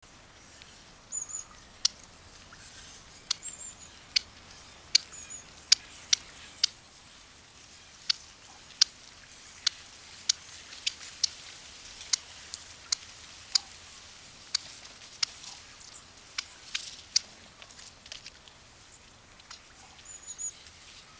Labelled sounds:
Moustached Warbler (Acrocephalus melanopogon)
- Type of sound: alarm call
- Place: Saintes-Maries-de-la-Mer, Bouches-du-Rhone, Provence-Alpes-Côte d'Azur, France
- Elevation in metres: 0
- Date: 1993-12-14 16:30